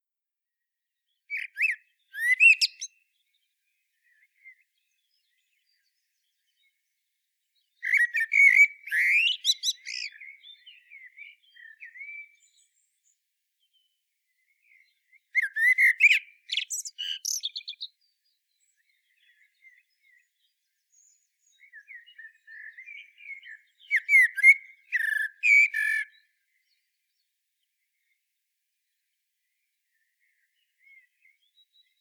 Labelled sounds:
Common Blackbird (Turdus merula)
- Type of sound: song
- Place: Ratingen-Lintorf, Mettmann, Nordrhein-Westfalen, Germany
- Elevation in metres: 40
- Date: 2017-04-14 05:00